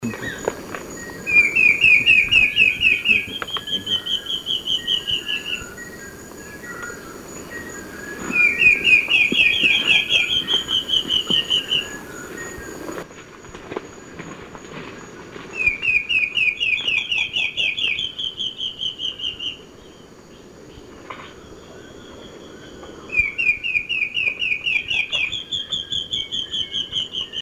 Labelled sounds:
Black-faced Antbird (Myrmoborus myotherinus)
- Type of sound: song
- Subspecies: elegans
- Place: Napo: 1 km S Puerto Napo, Ecuador
- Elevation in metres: 440
- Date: 1990-11-10